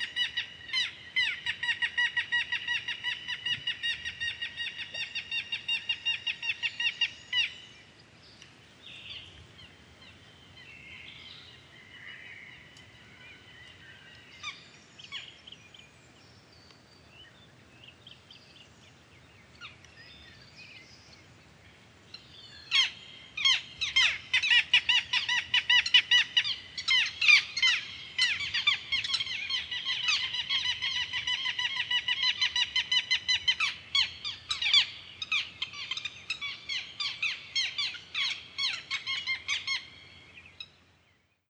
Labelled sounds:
Little Gull (Hydrocoloeus minutus)
- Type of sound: call